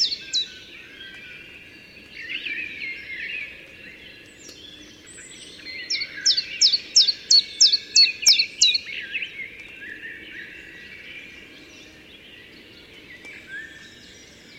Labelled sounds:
Common Chiffchaff (Phylloscopus collybita)
- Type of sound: drumming